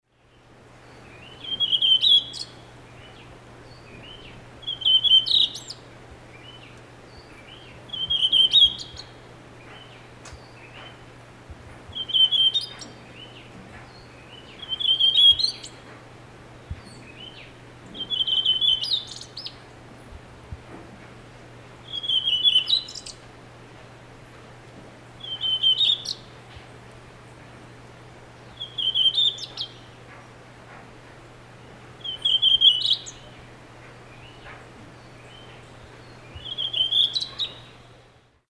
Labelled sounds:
Glossy-black Thrush (Turdus serranus)
- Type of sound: song
- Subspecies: fuscobrunneus
- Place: Napo: 'Cabañas San Isidro', 1-2 km SW Cosanga, Ecuador
- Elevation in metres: 2050